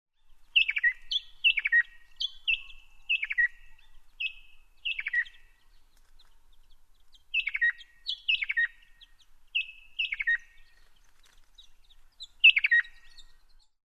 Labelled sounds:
Fuscous Honeyeater (Ptilotula fusca)
- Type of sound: song
- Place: Bendigo area, Victoria, Australia
- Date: 2023-10-29 07:00